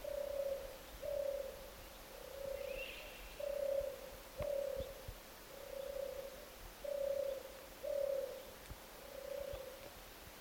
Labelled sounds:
European Turtle Dove (Streptopelia turtur)
- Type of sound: song
- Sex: male
- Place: Gmina Węgliniec (near Stary Węgliniec), Zgorzelec County, Dolnośląskie, Poland
- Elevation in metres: 170
- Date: 2020-07-18 08:00
- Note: habitat: ponds in pine forest